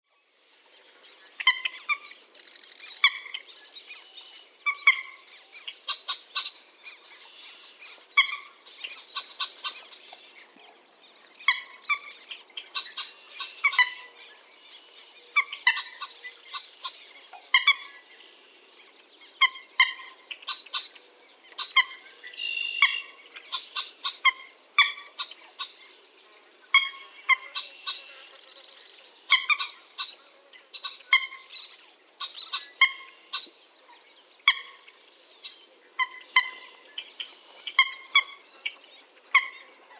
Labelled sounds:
Common Gallinule (Gallinula galeata)
- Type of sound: call
- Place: Baie-du-Febvre, Nicolet-Yamaska, Québec, Canada
- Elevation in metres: 10
- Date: 2015-07-04 07:34